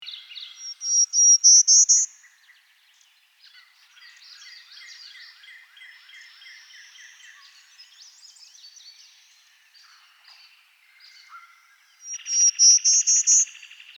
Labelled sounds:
Prairie Warbler (Setophaga discolor)
- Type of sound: song
- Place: Buffalo Creek, Ouachita NF, Scott Co., Arkansas, United States
- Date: 2009-04-28 09:10